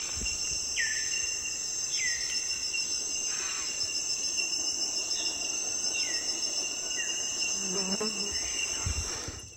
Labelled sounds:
Timneh Parrot (Psittacus timneh)
- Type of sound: flight call
- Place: Parc National de la Forêt de Taï, Ivory Coast
- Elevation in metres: 130
- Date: 2018-04-17 08:00